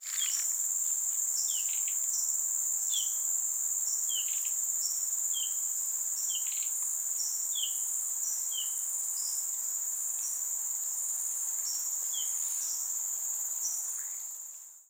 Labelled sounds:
Yellow-rumped Flycatcher (Ficedula zanthopygia)
- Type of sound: call
- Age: juvenile
- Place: Dairy Farm Nature Park, Singapore
- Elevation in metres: 50
- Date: 2021-10-25 09:30